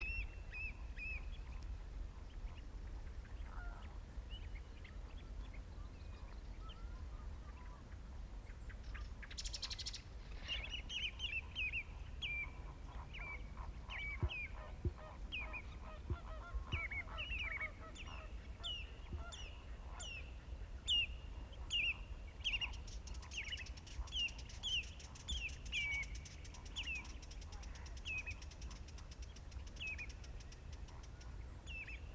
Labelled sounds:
Common Redshank (Tringa totanus)
- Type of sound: alarm call
- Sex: female
- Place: Didim, Aydın, Turkey
- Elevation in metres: 0
- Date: 2021-11-14 15:00
- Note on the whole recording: A pair of common redshank feeding on the shore was flying over the lake by calling because of the marsh harrier passing over them